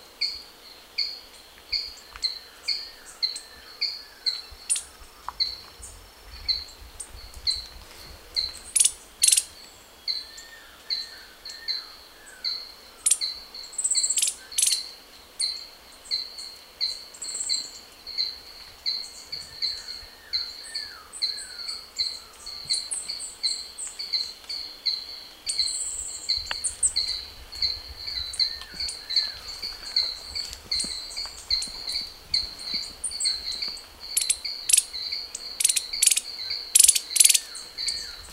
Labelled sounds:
Grey-crowned Tetraka (Xanthomixis cinereiceps)